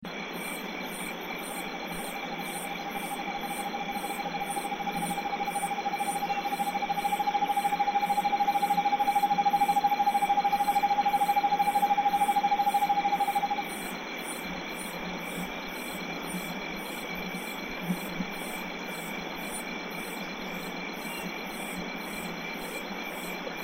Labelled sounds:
Black-capped Screech Owl (Megascops atricapilla)
- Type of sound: song
- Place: APA Capivari Monos, São Paulo, SP, Brazil
- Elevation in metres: 700
- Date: 2012-01-04 19:30